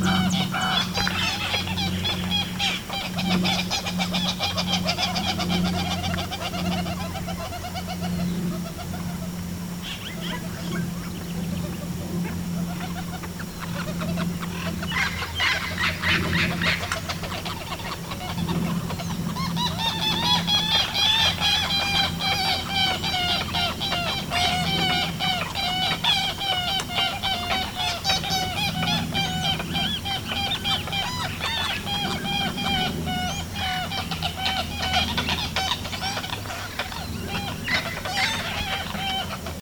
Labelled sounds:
Wattled Jacana (Jacana jacana)
- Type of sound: song